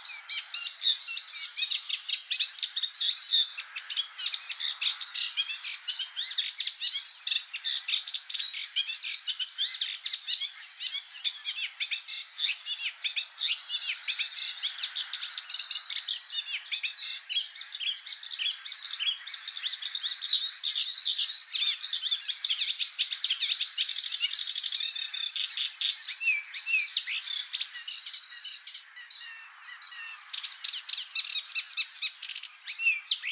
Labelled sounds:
Eurasian Reed Warbler (Acrocephalus scirpaceus)
- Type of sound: song